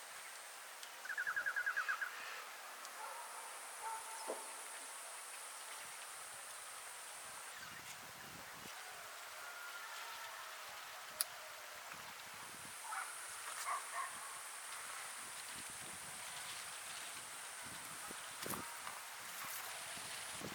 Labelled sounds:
Lance-tailed Manakin (Chiroxiphia lanceolata)
- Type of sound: call, song
- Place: Colosó, Sucre, Colombia
- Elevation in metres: 130
- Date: 2017-02-17 17:30
- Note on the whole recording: Gallery forest/farmland ecotone. Recording filtered and spliced. Calling/singing from lower canopy of small trees in field near forest edge